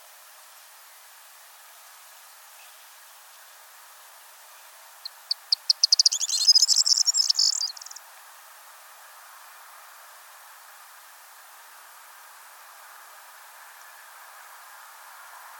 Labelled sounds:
Corn Bunting (Emberiza calandra)
- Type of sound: song